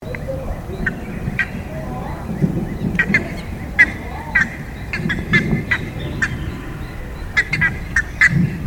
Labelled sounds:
Buff-necked Ibis (Theristicus caudatus)
- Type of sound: song
- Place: Firminópolis, Goiás, Brazil
- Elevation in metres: 600
- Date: 2020-01-05 08:30